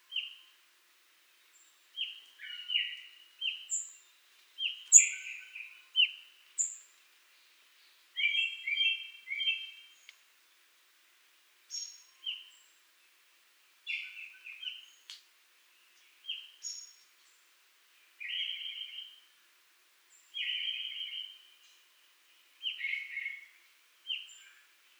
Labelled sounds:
Guatemalan Tyrannulet (Zimmerius vilissimus)
- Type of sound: call